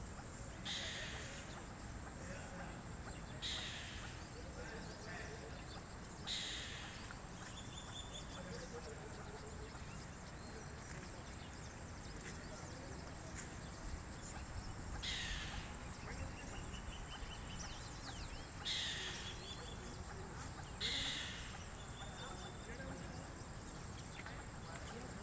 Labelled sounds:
Gabar Goshawk (Micronisus gabar)
- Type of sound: call